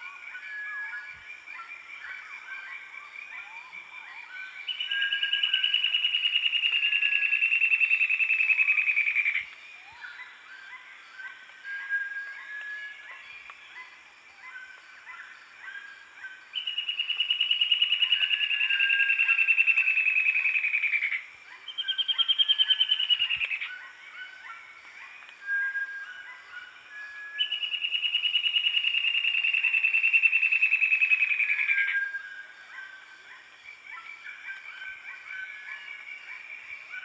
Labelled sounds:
White-browed Antbird (Myrmoborus leucophrys)